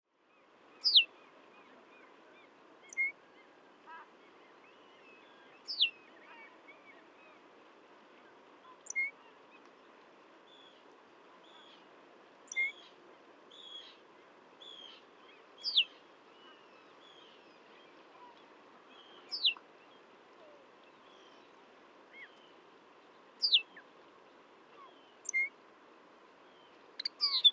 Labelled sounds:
Lapland Longspur (Calcarius lapponicus)
- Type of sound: call, song
- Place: Nome, Nome Census Area, Alaska, United States
- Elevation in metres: 0
- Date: 2017-06-08 07:25